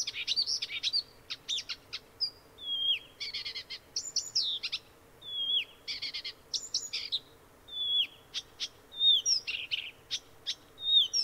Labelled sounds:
Blyth's Reed Warbler (Acrocephalus dumetorum)